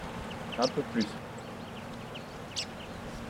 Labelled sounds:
Blyth's Pipit (Anthus godlewskii)
- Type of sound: flight call
- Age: adult
- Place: Carolles, Manche, Normandie, France
- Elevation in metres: 60
- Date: 2022-11-15 09:30